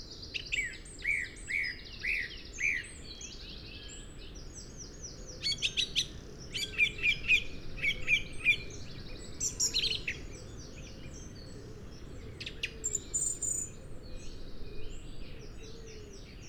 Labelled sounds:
Song Thrush (Turdus philomelos)
- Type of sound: song